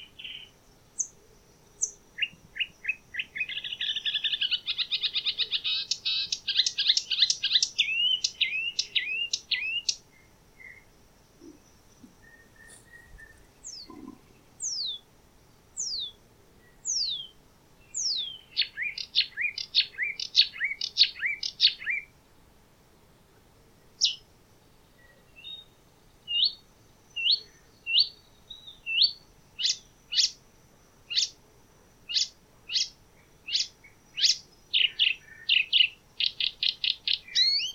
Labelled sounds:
Marsh Warbler (Acrocephalus palustris)
- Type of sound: song